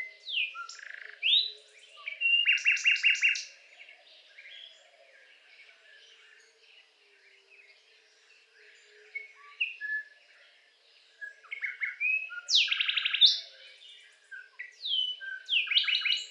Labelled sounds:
Sinaloa Wren (Thryophilus sinaloa)
- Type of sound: song